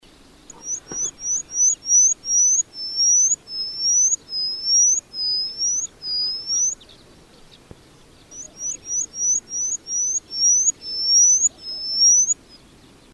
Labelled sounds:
Indian Bush Lark (Mirafra erythroptera)
- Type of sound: song
- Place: saldi pond, India
- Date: 2012-02-26